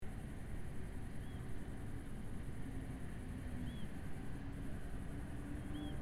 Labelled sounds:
Eurasian Oystercatcher (Haematopus ostralegus)
- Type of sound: flight call
- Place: Herford, Mozartstraße (near Herford), Detmold, Nordrhein-Westfalen, Germany
- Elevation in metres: 100
- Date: 2023-08-19 00:05